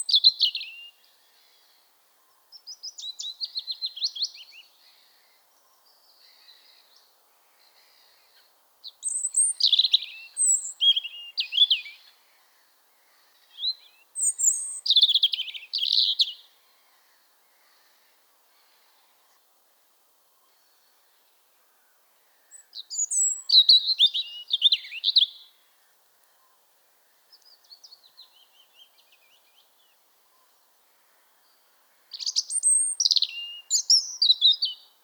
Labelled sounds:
European Robin (Erithacus rubecula)
- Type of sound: song